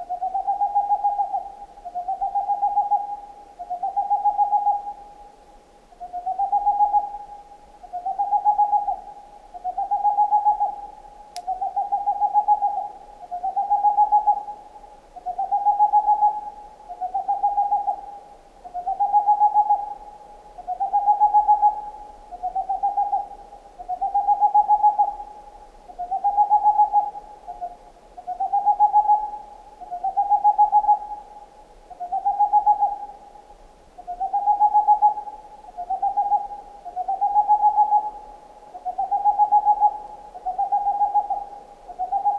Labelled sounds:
Boreal Owl (Aegolius funereus)